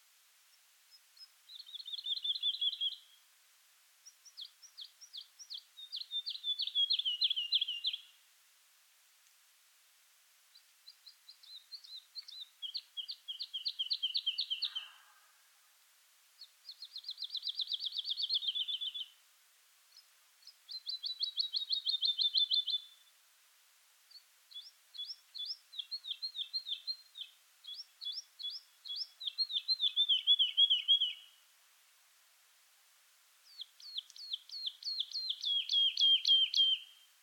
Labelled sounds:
Woodlark (Lullula arborea)
- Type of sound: song